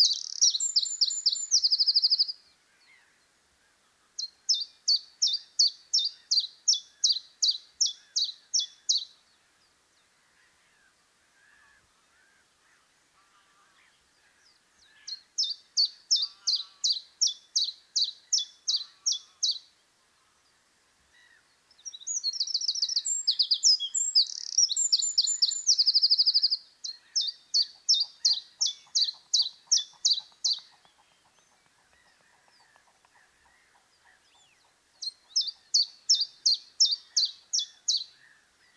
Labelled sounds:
Common Chiffchaff (Phylloscopus collybita)
- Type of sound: song